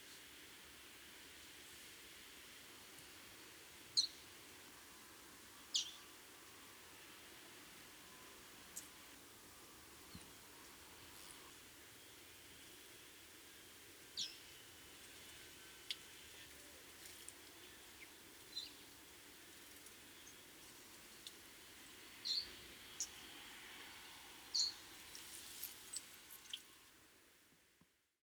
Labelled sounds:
Pallas's Leaf Warbler (Phylloscopus proregulus)
- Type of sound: call